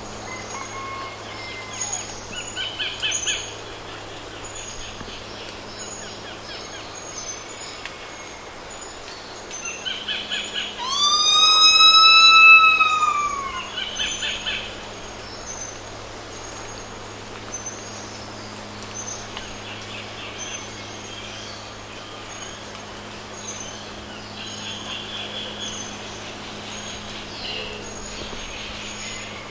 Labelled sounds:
Philippine Megapode (Megapodius cumingii)